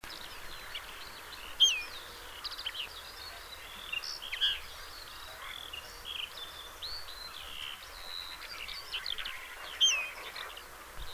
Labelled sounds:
Common Linnet (Linaria cannabina)
- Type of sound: call
- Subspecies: cannabina
- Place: Ozorków, Polska, Poland
- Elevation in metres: 150
- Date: 2010-04-04 11:00